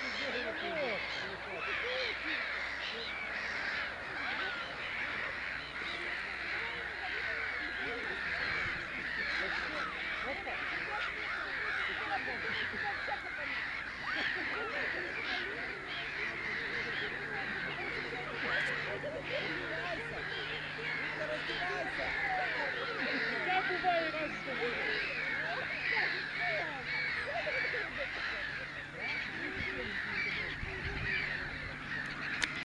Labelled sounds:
Mute Swan (Cygnus olor)
- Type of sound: call